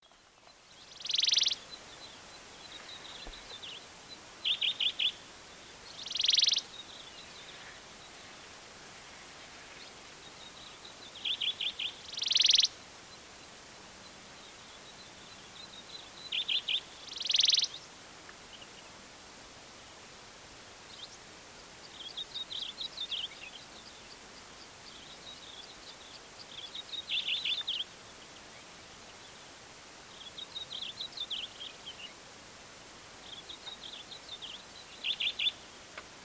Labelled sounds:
Grey-backed Cisticola (Cisticola subruficapilla)
- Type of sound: call
- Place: Graaff-Reinet, Western District, Eastern Cape, South Africa
- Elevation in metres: 900
- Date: 2018-09-26 09:00